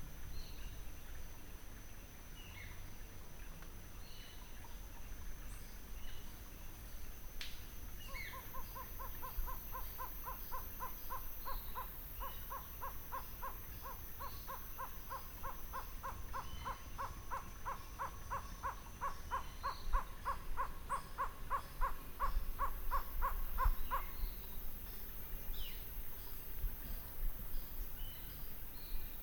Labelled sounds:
Slaty-tailed Trogon (Trogon massena)
- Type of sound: song